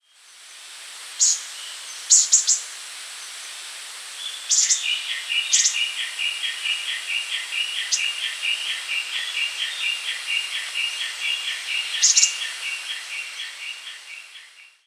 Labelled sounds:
Palawan Flowerpecker (Prionochilus plateni)
- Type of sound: call
- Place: Napsan Road, Palawan, MIMAROPA, Philippines
- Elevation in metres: 380
- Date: 2024-03-18 08:57